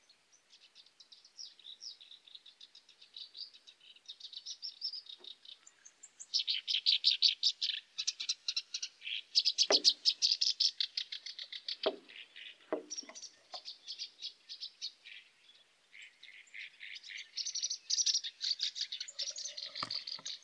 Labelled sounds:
Black-browed Reed Warbler (Acrocephalus bistrigiceps)
- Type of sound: song